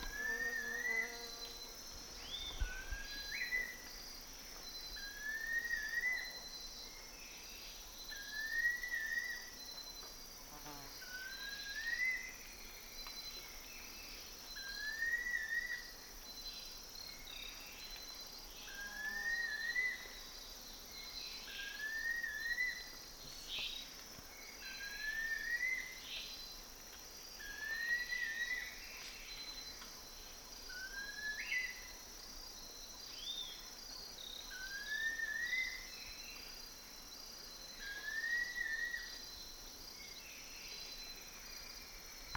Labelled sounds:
Rufous-tailed Flatbill (Ramphotrigon ruficauda)
- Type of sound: dawn song, song
- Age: adult
- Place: road to Piso Firme, San Ignacio, José Miguel de Velasco, Santa Cruz Department, Bolivia
- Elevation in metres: 220
- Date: 2021-05-20 06:17
- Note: In tierra firme forest, un-usual high in canopy